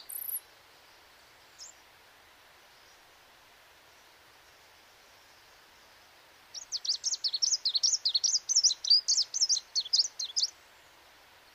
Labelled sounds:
Greenish Warbler (Phylloscopus trochiloides)
- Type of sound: song and call